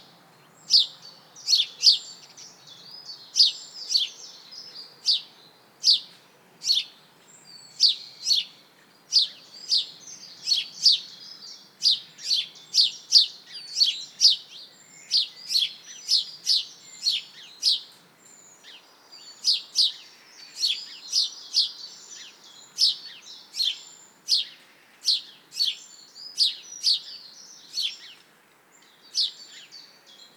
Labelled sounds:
House Sparrow (Passer domesticus)
- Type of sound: song
- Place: Dunstall Wood, Wolverhampton, United Kingdom
- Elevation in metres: 130
- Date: 2022-04-10 08:20